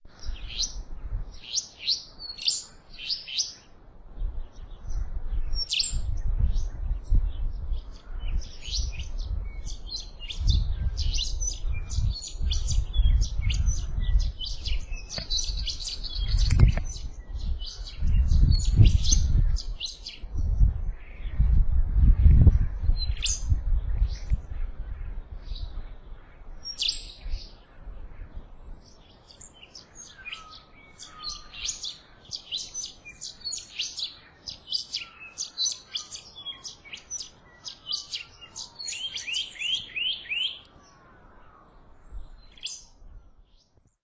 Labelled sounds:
Restless Flycatcher (Myiagra inquieta)
- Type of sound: call, song
- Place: South Gundagai, New South Wales, Australia
- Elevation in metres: 460
- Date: 2013-10-14 07:30